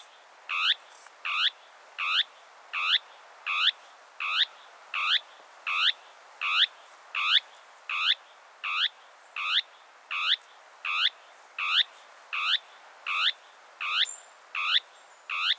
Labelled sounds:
Dusky Tapaculo (Scytalopus fuscus)
- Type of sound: song